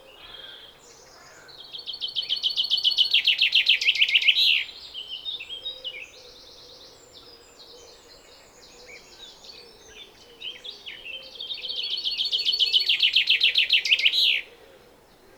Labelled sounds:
Common Chaffinch (Fringilla coelebs)
- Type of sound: song
- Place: Bushey Norwood, Bathampton Down, Bath and North East Somerset, England, United Kingdom
- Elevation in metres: 170
- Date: 2020-05-30 04:50
- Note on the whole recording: Singing from a boundary Ash tree. There are two songs here. The second begins at 1:43. Interestingly the previous verse (the last of the first song) is missing its final flourish. The same occurs with the second song with the verse at 2:15 also missing its final flourish. Recorded with an Olympus LS-12 and Sennheiser ME66 handheld. Edited below 1300 Hz to remove the sounds from some distant traffic and light handling noise